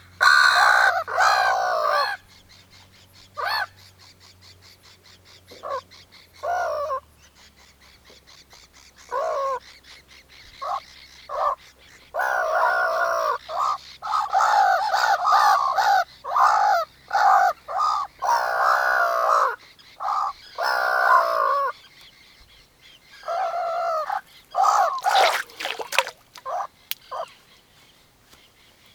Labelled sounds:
Black-headed Gull (Chroicocephalus ridibundus)